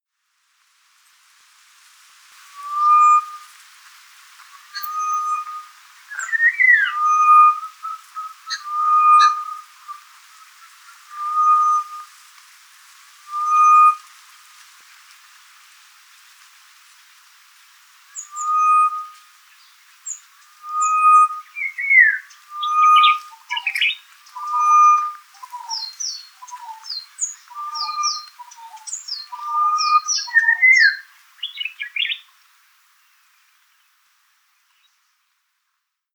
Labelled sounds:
Grey-headed Bushshrike (Malaconotus blanchoti)
- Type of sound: song
- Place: Canghungo, Cacheu, Guinea-Bissau
- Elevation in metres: 20
- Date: 2020-01-12 10:30